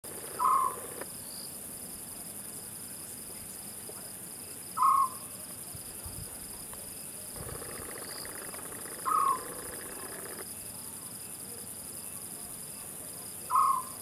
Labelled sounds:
African Scops Owl (Otus senegalensis)
- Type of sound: call
- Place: Kruger Park, Ehlanzeni, Mpumalanga, South Africa
- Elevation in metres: 280
- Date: 2017-03-12 22:00